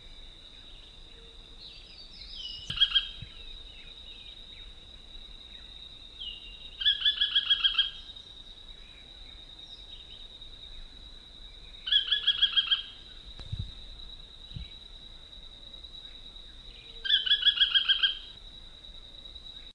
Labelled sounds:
White-eyed Foliage-gleaner (Automolus leucophthalmus)